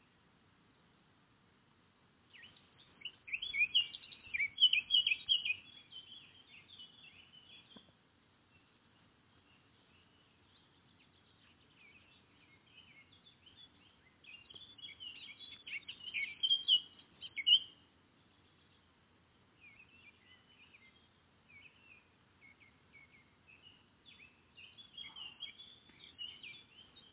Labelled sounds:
Eurasian Blackcap (Sylvia atricapilla)
- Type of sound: song